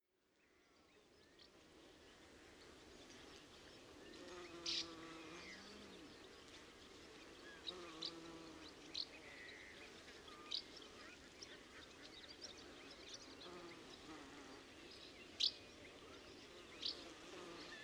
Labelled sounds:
Common House Martin (Delichon urbicum)
- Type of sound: call, flight call
- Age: adult, juvenile
- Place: Sint Jacobiparochie, Waadhoeke, Friesland, Netherlands
- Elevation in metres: 0
- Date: 2022-09-11 10:11
- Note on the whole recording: Calls of adult and juvenile birds flying around